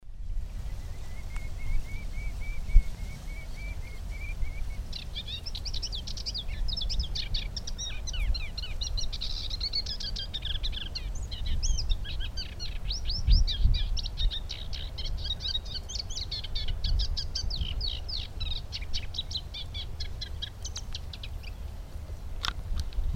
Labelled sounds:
Moustached Warbler (Acrocephalus melanopogon)
- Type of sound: song
- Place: Camp de Morvedre, Valencia, Comunidad Valenciana, Spain
- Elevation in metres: 0
- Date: 2016-02-28 10:10